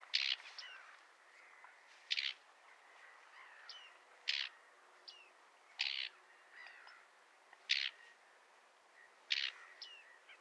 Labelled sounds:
Eurasian Reed Warbler (Acrocephalus scirpaceus)
- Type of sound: alarm call, song, atypical song
- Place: Hensies, Hainaut, Région wallonne, Belgium
- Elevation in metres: 10
- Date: 2015-07-22 16:00